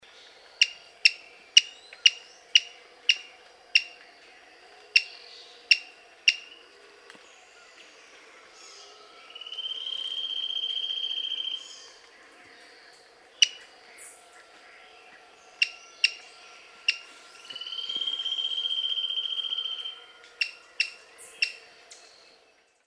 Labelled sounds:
Snethlage's Tody-Tyrant (Hemitriccus minor)
- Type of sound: call
- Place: Serra dos Carajás. Águas Claras, Brazil
- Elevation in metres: 550
- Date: 2005-10-26 6:10
- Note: Terra firme forest edge - moving about, c. 7 m above ground - not seen properly. Originally identified (tentatively) as Lophotriccus galeatus but ID changed after Alex Lees advised that Lophotriccus galeatus does not occur in the Xingu / Tocantins interfluve